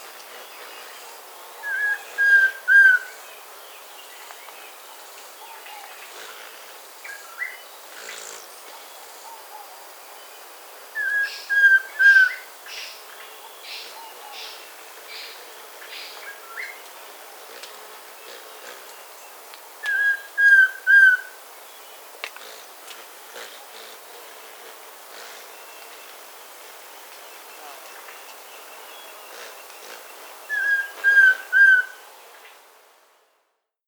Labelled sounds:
Collared Trogon (Trogon collaris)
- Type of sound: song
- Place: RNA Arrierito Anqioqueño, Anorí, Antioquia, Colombia
- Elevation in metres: 1600
- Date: 2020-03-10 13:30